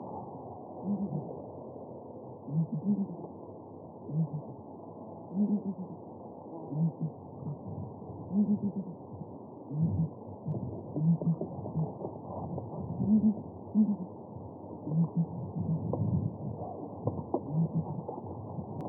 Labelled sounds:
Southern Ground Hornbill (Bucorvus leadbeateri)
- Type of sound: call
- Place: Babati, Arusha Region, Tanzania
- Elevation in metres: 950
- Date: 2018-06-09 12:00